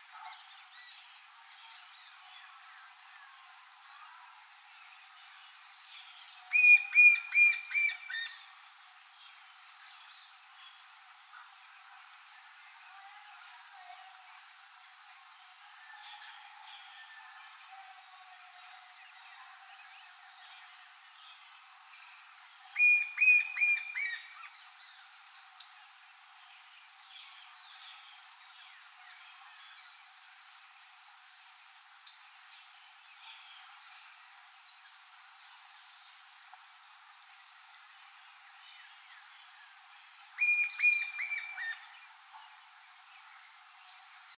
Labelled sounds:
Cream-colored Woodpecker (Celeus flavus)
- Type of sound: call